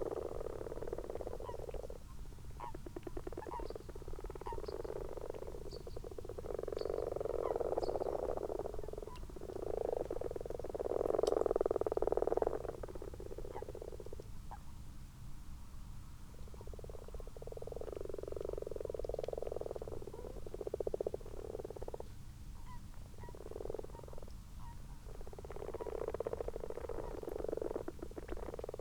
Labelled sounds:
Common Frog (Rana temporaria)
- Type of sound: advertisement call